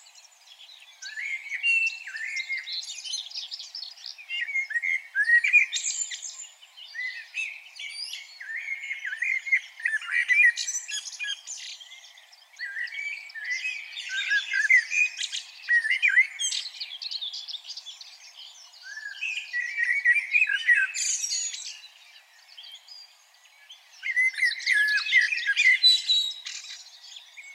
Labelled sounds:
Common Blackbird (Turdus merula)
- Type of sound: song